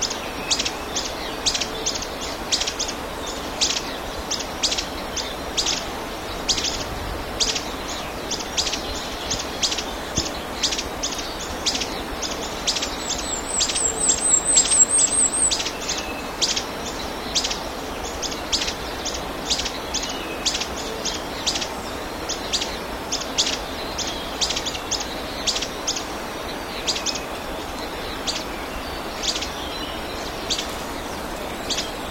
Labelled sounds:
White-throated Tyrannulet (Mecocerculus leucophrys)
- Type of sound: dawnsong